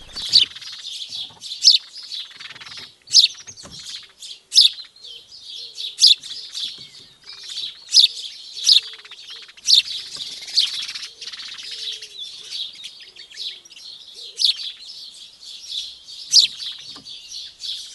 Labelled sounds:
House Sparrow (Passer domesticus)